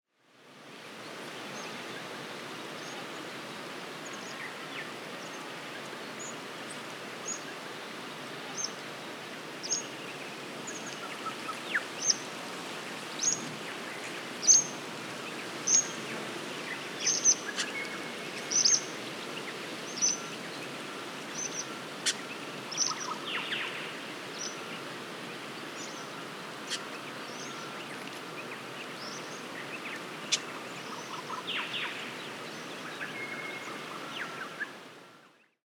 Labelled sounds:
Blue-winged Parrot (Neophema chrysostoma)
- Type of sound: flight call
- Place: Lune River, Huon Valley Council, Tasmania, Australia
- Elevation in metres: 50
- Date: 2020-11-18 08:00